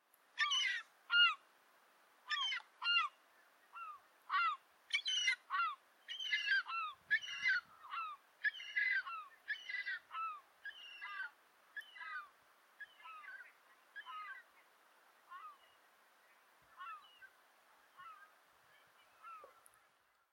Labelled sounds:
European Herring Gull (Larus argentatus)
- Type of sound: call
- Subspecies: argenteus
- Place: Rhossili Bay, Gower, Wales, United Kingdom
- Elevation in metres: 30
- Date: 2016-07-30 11:30
- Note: At least one adult and juvenile calling in flight, in a group of ca. 10 Herring Gulls